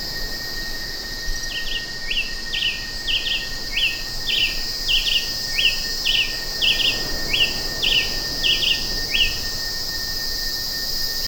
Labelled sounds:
Brazilian Tanager (Ramphocelus bresilia)
- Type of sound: dawn song